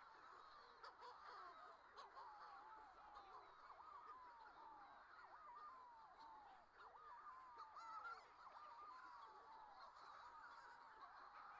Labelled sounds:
Manx Shearwater (Puffinus puffinus)